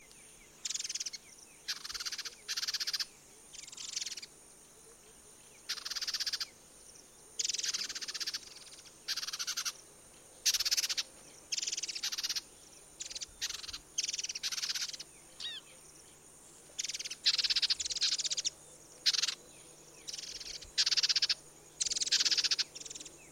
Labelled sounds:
Whistling Cisticola (Cisticola lateralis)
- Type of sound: begging call, call
- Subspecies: lateralis
- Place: Néka, Ivory Coast
- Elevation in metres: 100
- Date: 2017-01-14 17:30